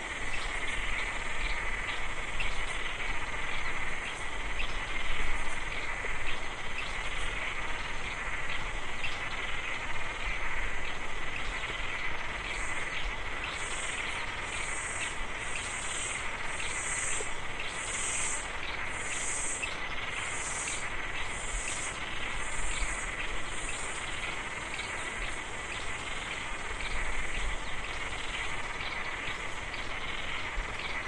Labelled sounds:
Blue Manakin (Chiroxiphia caudata)
- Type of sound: song